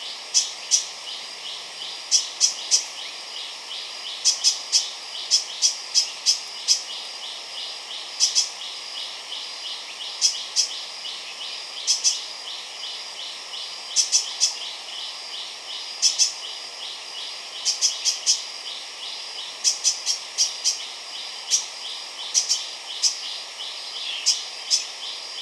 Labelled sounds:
Little Spiderhunter (Arachnothera longirostra)
- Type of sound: call